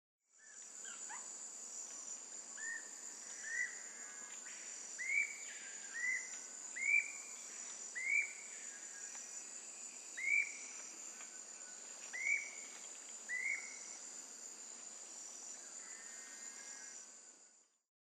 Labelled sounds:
White-fronted Manakin (Lepidothrix serena)
- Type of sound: call
- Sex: male
- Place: Reserva Florestal Adolpho Ducke, Manaus, Amazonas, Brazil
- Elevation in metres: 80
- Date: 2014-07-18 17:00